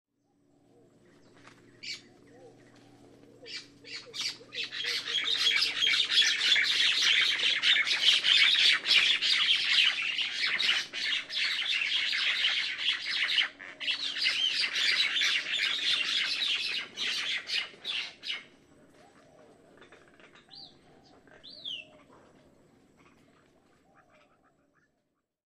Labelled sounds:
Jungle Myna (Acridotheres fuscus)
- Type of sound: call
- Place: Caqalai Island, Fiji
- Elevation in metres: 1
- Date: 2012-06-08 16:27
- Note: calls of a small flock, sitting in dense coastal vegetation Recording equipment: Telinga Pro 7 stereo dat mic, sound devices 702